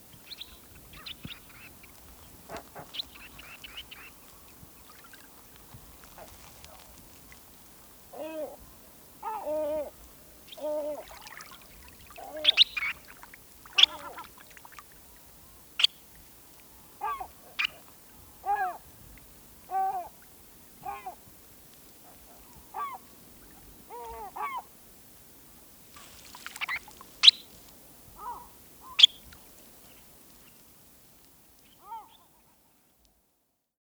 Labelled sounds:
Purple Sandpiper (Calidris maritima)